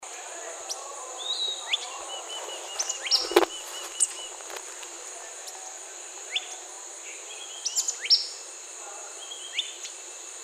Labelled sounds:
White-lored Euphonia (Euphonia chrysopasta)
- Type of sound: song
- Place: Tapauá, Amazonas, Brazil
- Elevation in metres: 70
- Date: 2012-08-09 09:00